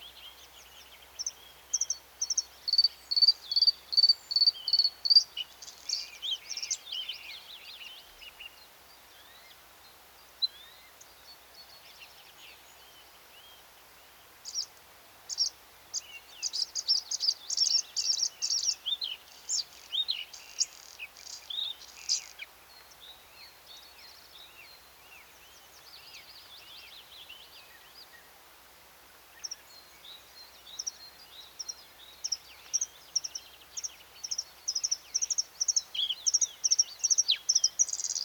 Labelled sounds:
Bluethroat (Luscinia svecica)
- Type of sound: song
- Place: Tjele, Viborg Municipality, Central Denmark Region, Denmark
- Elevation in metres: 10
- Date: 2022-04-20 09:00
- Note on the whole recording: Luscinia cyanecula